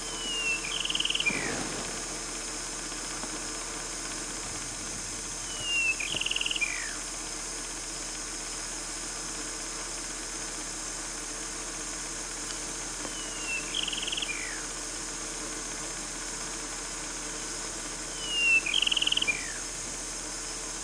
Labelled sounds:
African Rock Pipit (Anthus crenatus)
- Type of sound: song